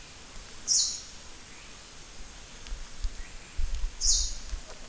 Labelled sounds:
Greenish Warbler (Phylloscopus trochiloides)
- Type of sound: call
- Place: Kakkadampoyil, Malappuram, Kerala, India
- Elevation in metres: 650
- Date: 2015-12-13 12:07